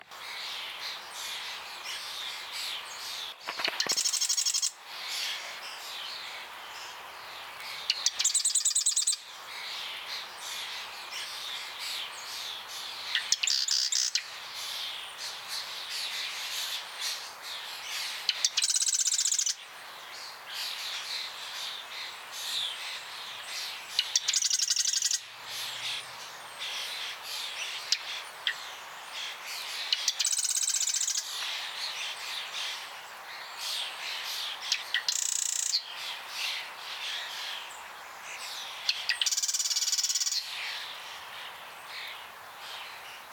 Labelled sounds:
Red-winged Blackbird (Agelaius phoeniceus)
- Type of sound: call
- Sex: female
- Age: adult
- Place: Vancouver Island (near Victoria), Capital, British Columbia, Canada
- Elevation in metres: 20
- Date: 2021-07-02 17:20